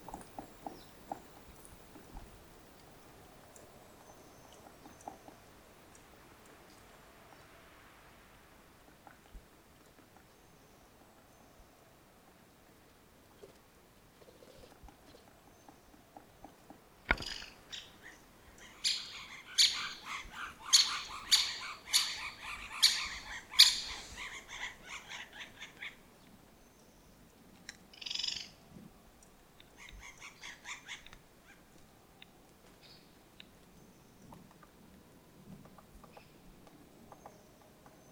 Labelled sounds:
Great Spotted Woodpecker (Dendrocopos major)
- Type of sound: drumming